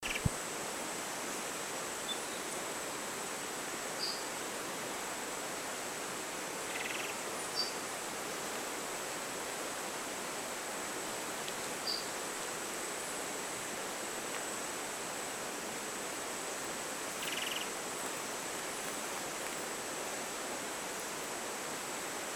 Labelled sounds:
Bay Wren (Cantorchilus nigricapillus)
- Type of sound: call
- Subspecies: schottii
- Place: Reserva Natural Cañon del Río Claro “ El Refugio”, Antioquia, Colombia
- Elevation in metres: 440
- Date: 2018-07-24 12:10
- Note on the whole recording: Recordind modified wth noise redution